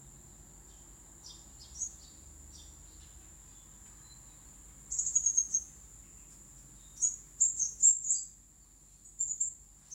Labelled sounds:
Crimson Sunbird (Aethopyga siparaja)
- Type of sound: call, song
- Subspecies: siparaja
- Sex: male
- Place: Stapok area of Batu Kawa, Bahagian Kuching, Sarawak, Malaysia
- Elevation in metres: 20
- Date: 2018-10-07 07:27
- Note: A male is foraging among a coconut tree by the roadside. The sounds in first few seconds re made by several Eurasian tree sparrows nearby before the male resumes calling. Same bird as XC437596